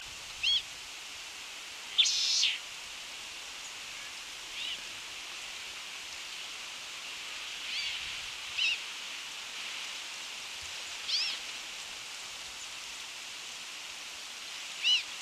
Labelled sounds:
Mourning Sierra Finch (Rhopospina fruticeti)
- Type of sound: call
- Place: Aija, Ancash, Peru
- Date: 2008-07-26 16:00
- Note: ID certainty 100%. (Archiv. tape 532 side A track 151 seq. A)